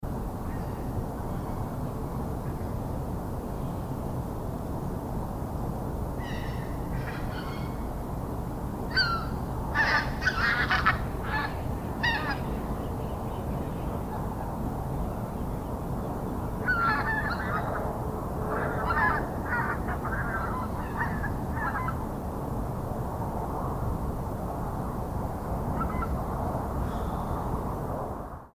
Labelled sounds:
Taiga Bean Goose (Anser fabalis)
- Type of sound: flight call
- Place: Helsinki, Helsinki, Uusimaa, Finland
- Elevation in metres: 40
- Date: 2020-10-02 00:17